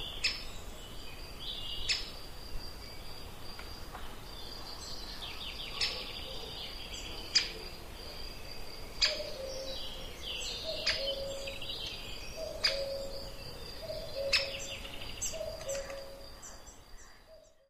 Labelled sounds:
Great Spotted Woodpecker (Dendrocopos major)
- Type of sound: call